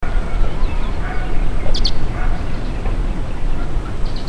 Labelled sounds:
Chabert Vanga (Leptopterus chabert)
- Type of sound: call
- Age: adult
- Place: Antsiranana Urban, Antsiranana Province, Madagascar
- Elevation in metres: 5
- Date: 2020-08-25 06:20